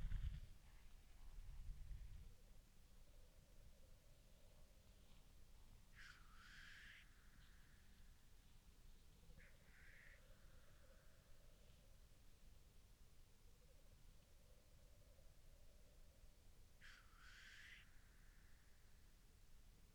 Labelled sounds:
Black Grouse (Lyrurus tetrix)